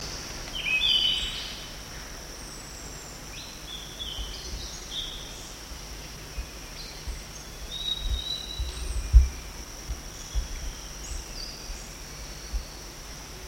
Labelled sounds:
Orange-sided Thrush (Geokichla peronii)
- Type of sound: song
- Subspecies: audacis
- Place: Melihara, near Los Palos, East Timor
- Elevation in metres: 430
- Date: 2005-05-14